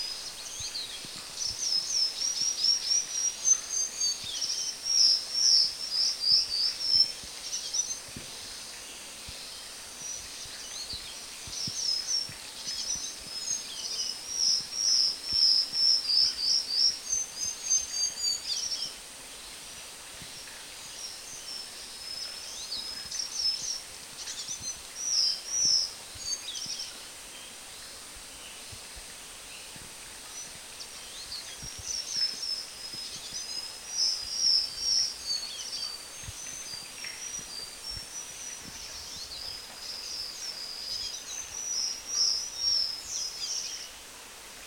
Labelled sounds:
White-gorgeted Flycatcher (Anthipes monileger)
- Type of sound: song
- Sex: male
- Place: Mae Phoe Bird Trail, Doi Angkhang, Chiang Mai Province, Thailand
- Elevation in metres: 1500
- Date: 2014-03-01 16:30
- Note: Two males in shady gully, along trail in Mae Phuer Valley, at 1700m